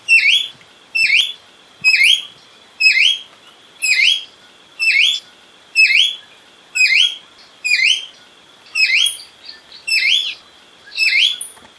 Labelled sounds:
Green-backed Becard (Pachyramphus viridis)
- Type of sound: alarm call, call
- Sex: male
- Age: adult
- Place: Nerópolis, Goiás-Fundação Paulo de Tarso, Brazil
- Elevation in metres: 850
- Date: 2020-06-01 8:04